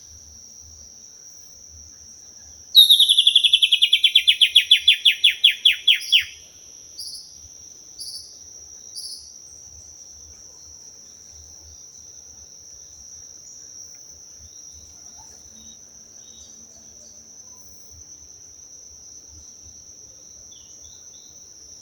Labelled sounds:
White-bellied Antbird (Myrmeciza longipes)
- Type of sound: song
- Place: El Valle de Antón, Coclé Province, Panama
- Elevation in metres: 600
- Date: 2022-07-29 10:00